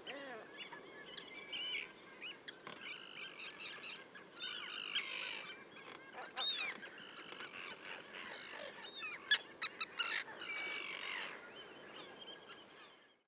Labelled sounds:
Common Tern (Sterna hirundo)